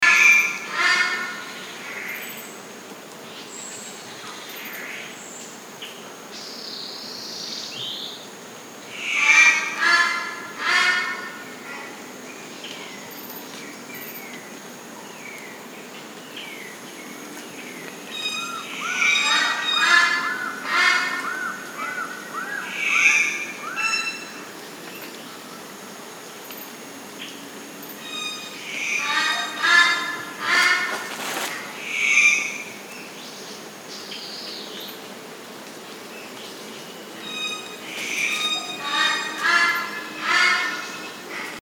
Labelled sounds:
Collared Brushturkey (Talegalla jobiensis)
- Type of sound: song
- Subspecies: jobiensis
- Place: Papau Barat, nr Lake Sentani, Jayapura, Indonesia
- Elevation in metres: 160
- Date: 2013-07-19 09:21